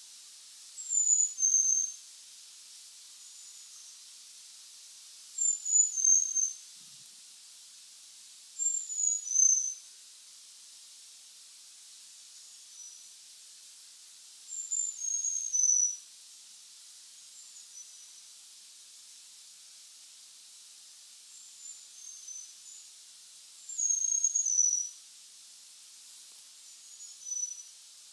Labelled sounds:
Small Niltava (Niltava macgrigoriae)
- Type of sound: song